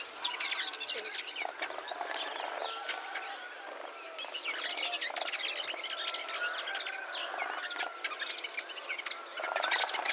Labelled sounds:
Tacazze Sunbird (Nectarinia tacazze)
- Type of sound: call, song
- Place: North Kinangop (near Ndunyu Njeru), North Kinangop, Nyandarua County, Kenya
- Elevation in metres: 2500
- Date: 2022-04-11 06:30